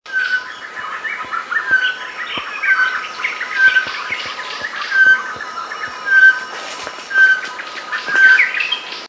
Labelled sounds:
Red-capped Robin-Chat (Cossypha natalensis)
- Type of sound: call
- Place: Kibale Forest National Park, Bunyoro, Uganda
- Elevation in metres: 1300
- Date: 2012-08-30 12:00
- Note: Single whistle. Greenbul singing in the background